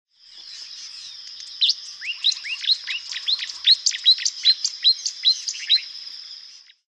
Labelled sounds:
Red-faced Cisticola (Cisticola erythrops)
- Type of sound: song
- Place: Kilimanjaro Golf and Wildlife Estate, Usa River, Arusha, Tanzania
- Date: 2019-10-28 06:30